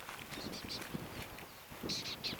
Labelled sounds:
Lesser Kestrel (Falco naumanni)
- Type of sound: call, flight call
- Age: adult
- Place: Nouveau Carton / Crau S, France
- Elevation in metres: 20
- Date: 2022-05-27 08:00